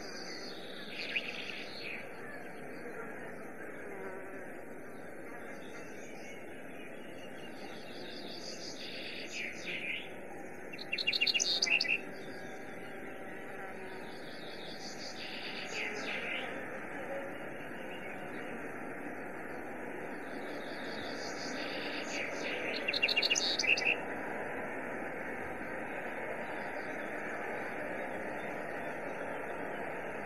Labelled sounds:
Cinereous Bunting (Emberiza cineracea)
- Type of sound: song